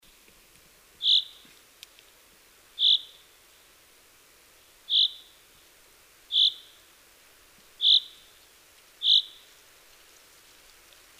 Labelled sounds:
Common Chaffinch (Fringilla coelebs)
- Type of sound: call
- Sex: male
- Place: Dębowa Kłoda, Parczew County, Lublin Voivodeship, Poland
- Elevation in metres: 170
- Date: 2011-04-11 16:00